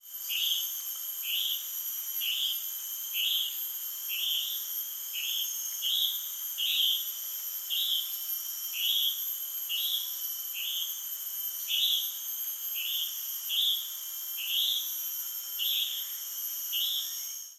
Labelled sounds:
Yellow-bellied Bulbul (Alophoixus phaeocephalus)
- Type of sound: call
- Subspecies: phaeocephalus
- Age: adult
- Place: Panti Bird Sanctuary, Johor, Malaysia
- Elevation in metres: 10
- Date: 2023-02-19 12:00